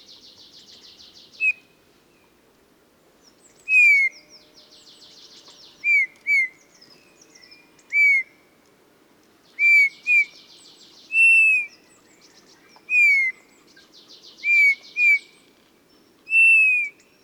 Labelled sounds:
Eurasian Bullfinch (Pyrrhula pyrrhula)
- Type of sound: song